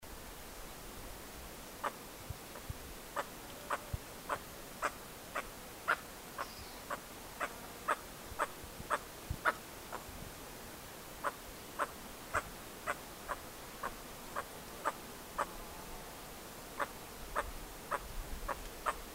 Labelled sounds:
White-throated Toucanet (Aulacorhynchus albivitta)
- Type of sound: call, flight call
- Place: Cesar. Manaure, Serranía de Perijá, Páramo de Sabana Rubia, Colombia
- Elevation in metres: 3000
- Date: 2015-03-31 10:00